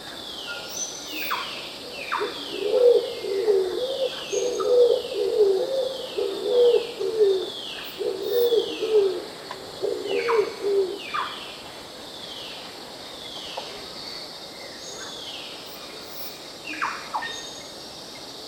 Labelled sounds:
Claret-breasted Fruit Dove (Ptilinopus viridis)
- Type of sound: song